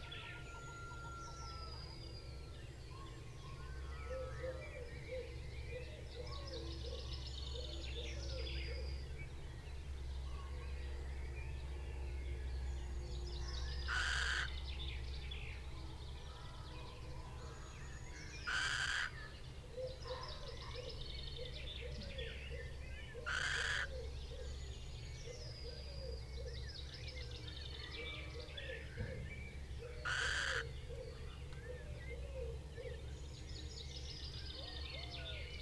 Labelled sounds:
Little Owl (Athene noctua)
- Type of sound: call